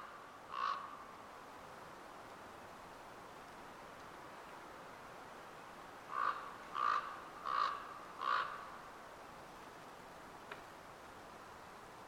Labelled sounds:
Northern Raven (Corvus corax)
- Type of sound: call